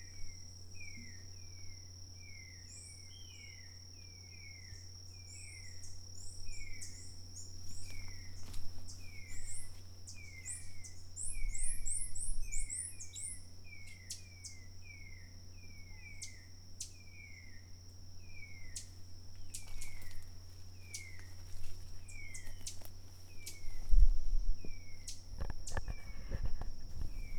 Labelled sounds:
Slaty-capped Shrike-Vireo (Vireolanius leucotis)
- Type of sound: song